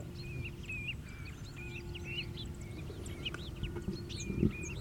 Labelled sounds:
Common Ringed Plover (Charadrius hiaticula)
- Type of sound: flight call
- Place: Carolles, Manche, Normandie, France
- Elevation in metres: 60
- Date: 2021-10-08 09:30